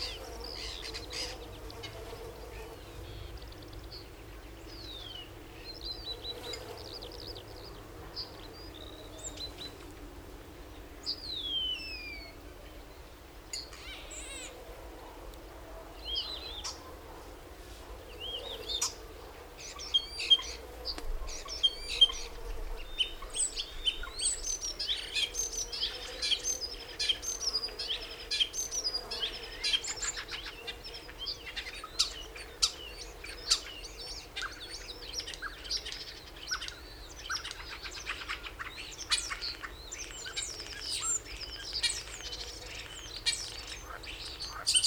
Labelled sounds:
Common Starling (Sturnus vulgaris)
- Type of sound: song